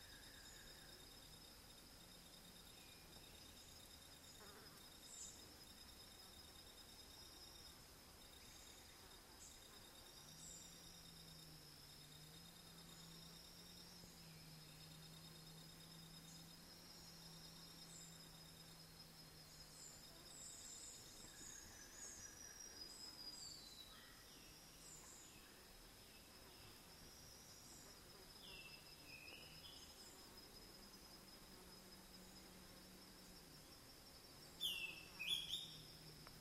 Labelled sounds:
Greenish Schiffornis (Schiffornis virescens)